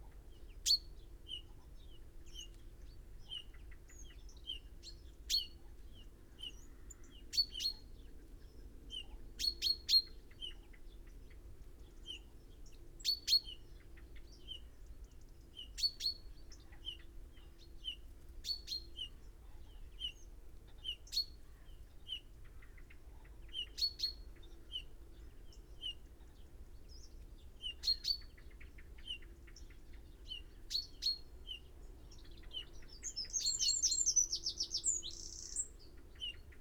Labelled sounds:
Eurasian Bullfinch (Pyrrhula pyrrhula)
- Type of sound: call